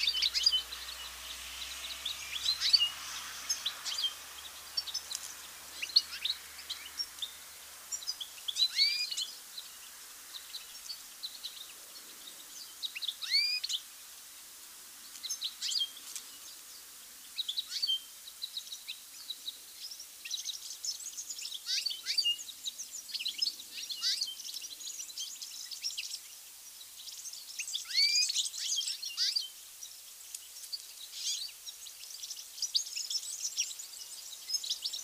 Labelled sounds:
European Goldfinch (Carduelis carduelis)